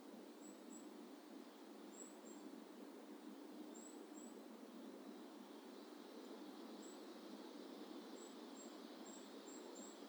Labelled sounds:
Goldcrest (Regulus regulus)
- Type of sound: call